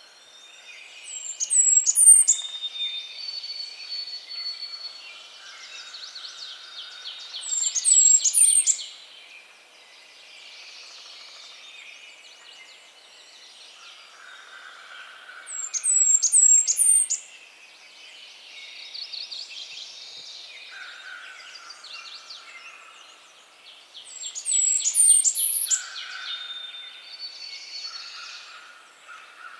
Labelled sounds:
Blackburnian Warbler (Setophaga fusca)
- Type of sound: song